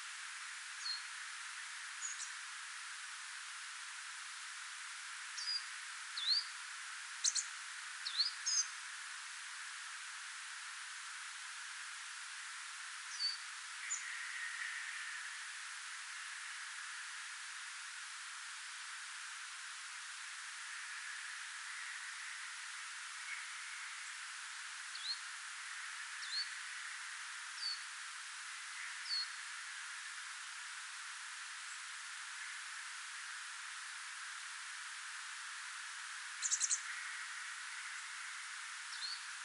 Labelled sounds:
Coal Tit (Periparus ater)
- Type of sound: call